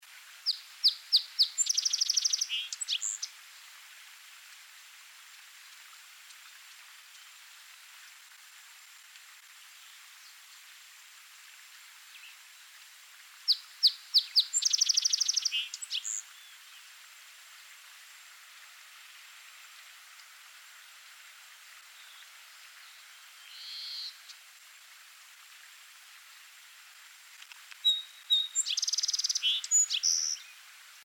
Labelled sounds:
Song Sparrow (Melospiza melodia)
- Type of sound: song
- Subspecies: fisherella
- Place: Wyman Canyon, White Mountains, Inyo, California, United States
- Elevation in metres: 2400
- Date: 1995-06-03